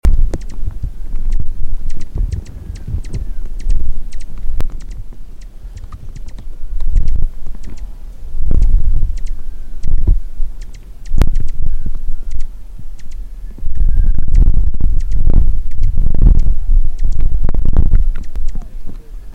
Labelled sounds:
Peruvian Sheartail (Thaumastura cora)
- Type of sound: call from female
- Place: Limon de Porculla, Lambayeque, Peru
- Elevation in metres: 1600
- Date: 2008-11-05 14:15